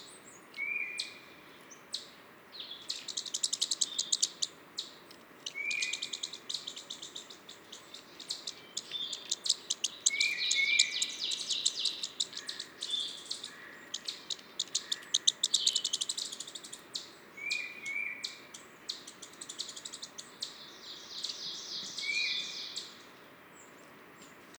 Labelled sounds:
Black-and-white Warbler (Mniotilta varia)